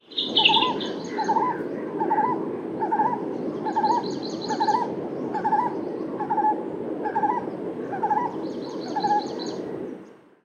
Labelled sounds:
Brown-headed Barbet (Psilopogon zeylanicus)
- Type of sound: call
- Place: Keezhanthoor, Idukki, Kerala, India
- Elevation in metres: 650
- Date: 2022-07-22 10:00